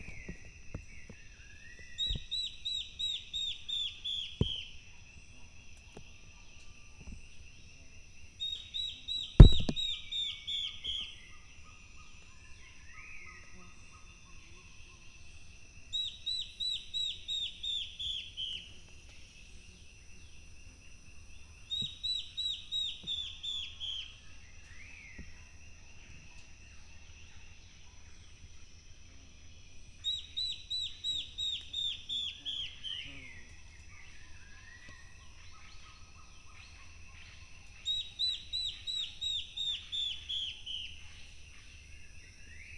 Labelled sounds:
Black-faced Antbird (Myrmoborus myotherinus)
- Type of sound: song
- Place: CICRA, PE, Peru
- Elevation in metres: 350
- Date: 2007-09-27 05:45
- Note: track T1342. Habitat: Terra firme. Weather: humid, cloudy/smoky. Perch height: 2m. Distance to observer: 15m. Id-ed by: Sight. Sex of main vocalizer: M. Number vocalizing: 1